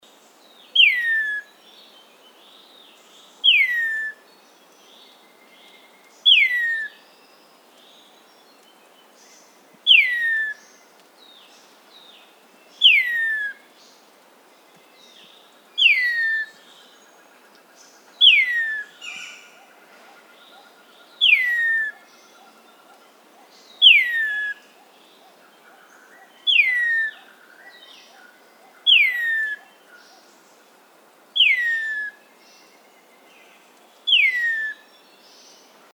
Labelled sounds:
Streaked Wren-Babbler (Gypsophila brevicaudata)
- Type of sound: song
- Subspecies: leucosticta
- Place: Bukit Fraser, border of Pahang and Selangor, Malaysia
- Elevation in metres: 1240
- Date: 2008-06-09 08:23
- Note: Male, response to playback